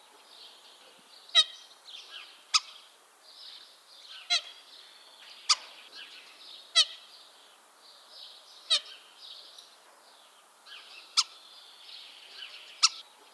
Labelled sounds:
Common Starling (Sturnus vulgaris)